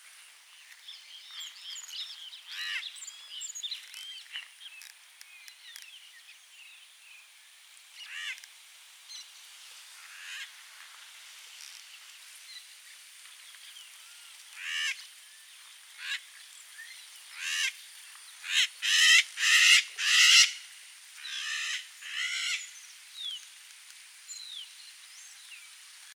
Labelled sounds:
Golden-collared Macaw (Primolius auricollis)
- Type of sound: call